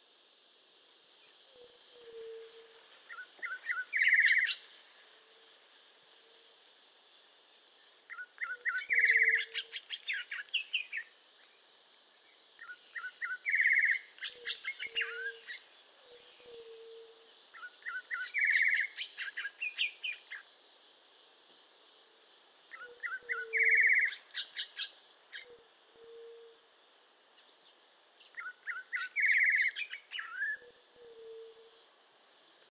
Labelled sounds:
Blue-grey Saltator (Saltator coerulescens)